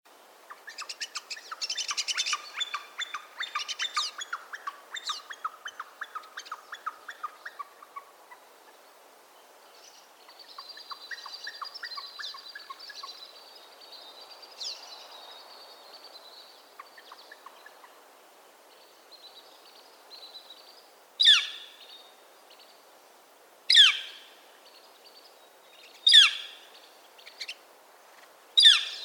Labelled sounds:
Northern Flicker (Colaptes auratus)
- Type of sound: call
- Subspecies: martirensis
- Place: La Corona Arriba, Sierra San Pedro Martir, Baja California, Mexico
- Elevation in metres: 2300
- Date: 2001-06-15 07:40
- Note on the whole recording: subspecies by Grinnell; otherwise collaris; interaction chuckles and whickers, many regular calls